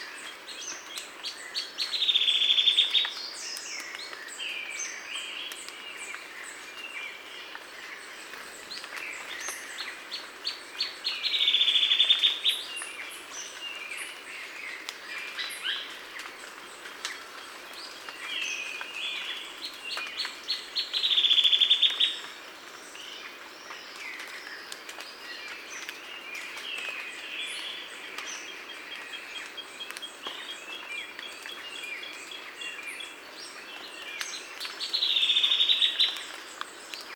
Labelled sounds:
Lesser Woodcreeper (Xiphorhynchus fuscus)
- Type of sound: song